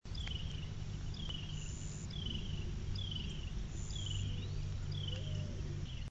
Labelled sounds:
Carolina Wren (Thryothorus ludovicianus)
- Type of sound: call
- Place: Baker County, Georgia, United States
- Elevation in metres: 50
- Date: 2017-06-07 08:30
- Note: Recorded autonomously in a closed canopy longleaf pine plantation surrounded by mature longleaf savanna